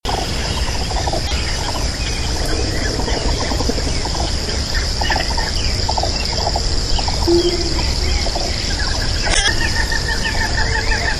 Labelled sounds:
Nacunda Nighthawk (Chordeiles nacunda)
- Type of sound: flight call
- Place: Nueve Hespérides-Departamento de Salto, Uruguay
- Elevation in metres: 20
- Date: 2017-09-15 19:00